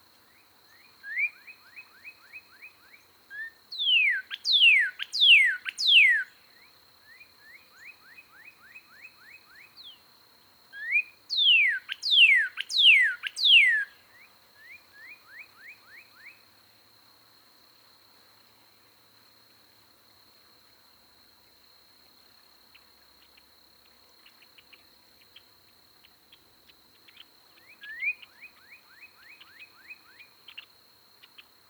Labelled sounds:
Northern Cardinal (Cardinalis cardinalis)